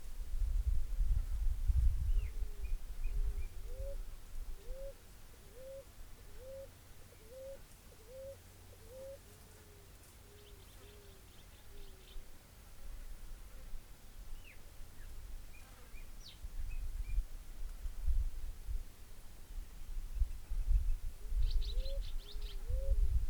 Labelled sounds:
Ruddy Ground Dove (Columbina talpacoti)
- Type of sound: song
- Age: adult
- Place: Córrego Batalha, Paracatu, Minas Gerais, Brazil
- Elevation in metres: 950
- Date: 2023-09-28 13:23
- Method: in the hand